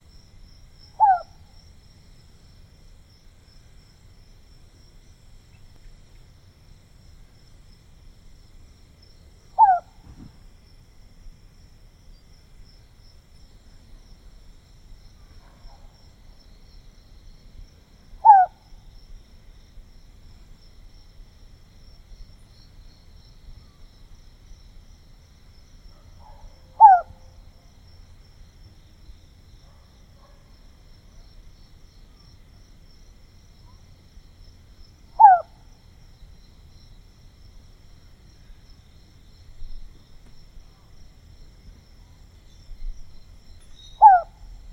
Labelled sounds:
Collared Scops Owl (Otus lettia)
- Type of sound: call, song
- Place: on the edge of Khao Yai NP, Thailand
- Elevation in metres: 460
- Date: 2014-01-01 20:30